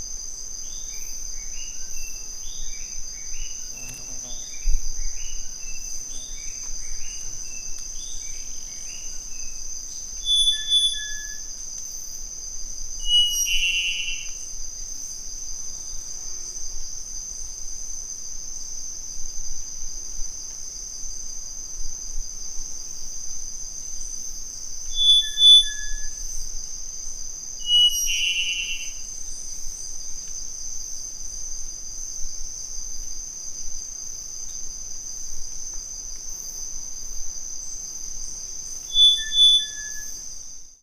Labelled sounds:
Varied Solitaire (Myadestes coloratus)
- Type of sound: song